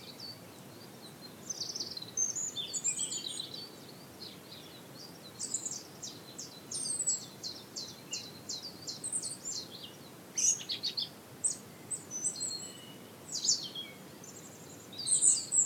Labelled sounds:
European Robin (Erithacus rubecula)